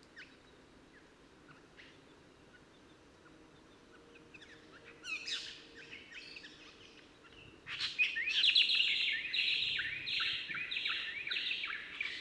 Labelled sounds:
Bronzed Drongo (Dicrurus aeneus)
- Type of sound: song